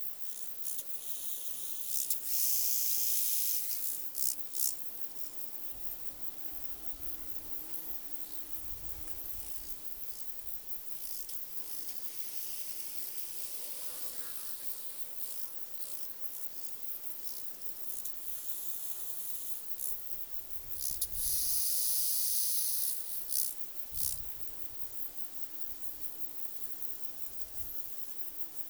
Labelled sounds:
Arcyptera fusca
- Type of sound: calling song